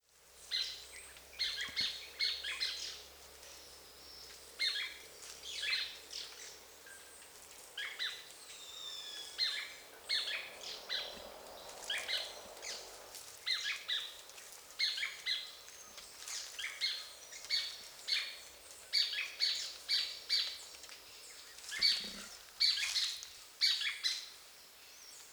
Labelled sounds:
Blue Manakin (Chiroxiphia caudata)
- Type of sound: alarm call
- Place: Ubatuba, SP. Sertão das Cotias, Brazil
- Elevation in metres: 25
- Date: 2020-08-17 11:59